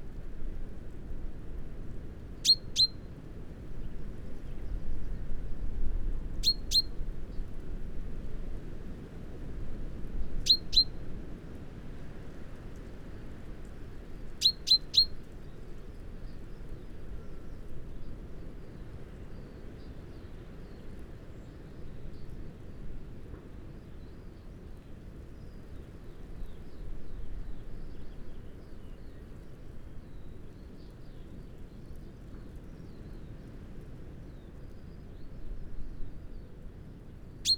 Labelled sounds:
Common Chaffinch (Fringilla coelebs)